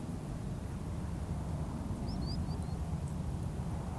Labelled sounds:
Common Sandpiper (Actitis hypoleucos)
- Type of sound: nocturnal flight call
- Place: St Margaret's Marsh, Fife, Scotland, United Kingdom
- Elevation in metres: 0
- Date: 2021-04-23 23:40